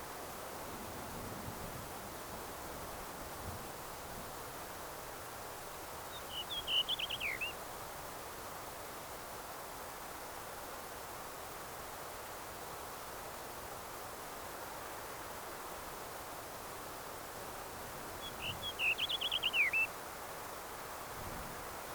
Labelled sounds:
Common Rock Thrush (Monticola saxatilis)
- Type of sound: song